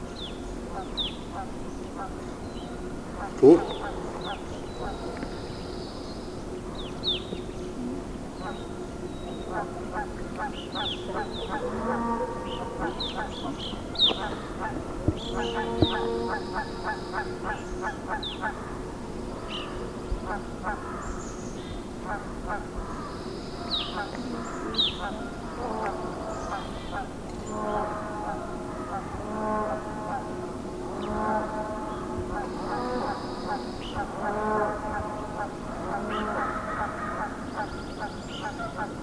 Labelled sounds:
Evening Grosbeak (Hesperiphona vespertina)
- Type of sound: call, flight call
- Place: Buckorn Road, near Prince George, Fraser-Fort George, British Columbia, Canada
- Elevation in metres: 700
- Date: 2019-03-29 08:45
- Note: Type 1 flight calls and trills recorded while the birds were in deciduous trees across the road from a farm. Habitat is a mixture of open areas with scattered small forests. Equipment: Sony PCM-M10 and a Sennheiser ME67. Edits: trimmed and normalized to -3 dB. Handling noise, cows, and a human voice are also audible